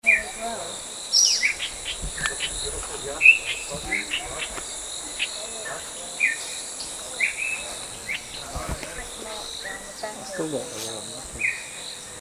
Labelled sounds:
Black-striped Sparrow (Arremonops conirostris)
- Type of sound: song
- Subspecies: striaticeps
- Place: Bosque del Rio Tigre Lodge, Osa Peninsula, Costa Rica
- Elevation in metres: 100
- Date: 2012-07-02